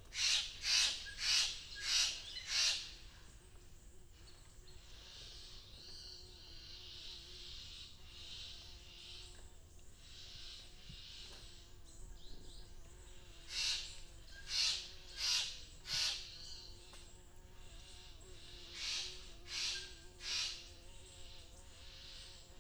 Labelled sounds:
Steller's Jay (Cyanocitta stelleri)
- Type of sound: call